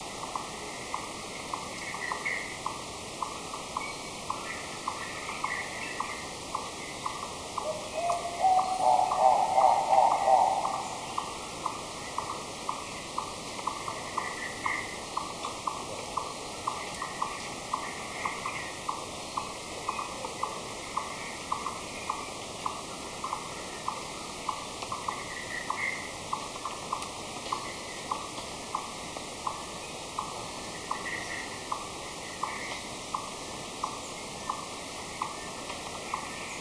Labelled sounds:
Green Barbet (Stactolaema olivacea)
- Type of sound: call
- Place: Suni camp, Chita Forest, southern Udzungwa Scarp, Tanzania
- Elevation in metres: 1502
- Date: 2019-07-10 08:10